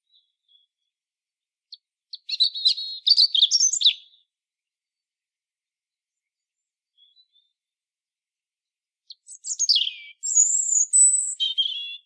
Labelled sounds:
European Robin (Erithacus rubecula)
- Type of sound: song